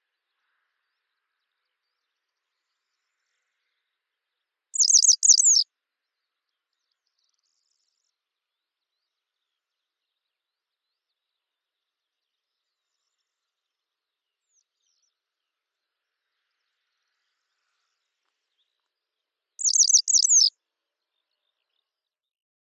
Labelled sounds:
Western Yellow Wagtail (Motacilla flava)
- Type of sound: call